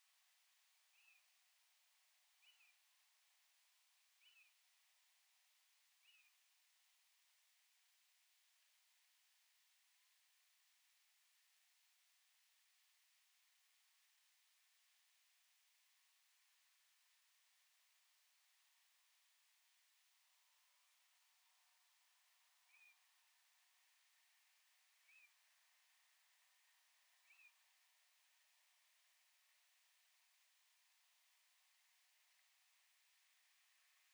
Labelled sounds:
Little Owl (Athene noctua)
- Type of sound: call